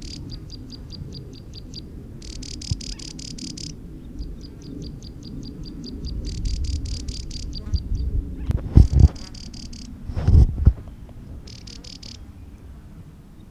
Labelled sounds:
Karoo Prinia (Prinia maculosa)
- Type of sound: call